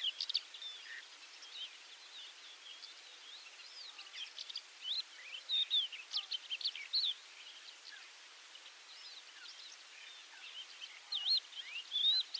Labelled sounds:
Crested Lark (Galerida cristata)